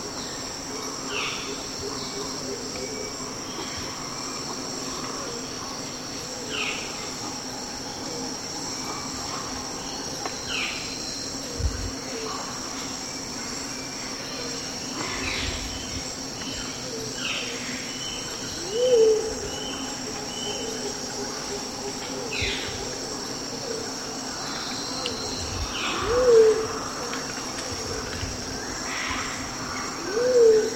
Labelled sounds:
Wallace's Fruit Dove (Ptilinopus wallacii)
- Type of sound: song